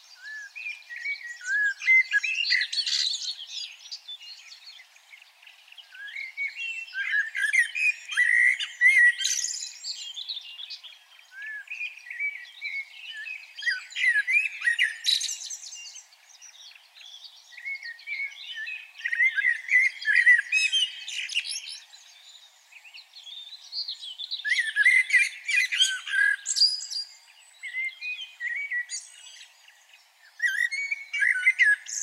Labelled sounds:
Common Blackbird (Turdus merula)
- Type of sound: song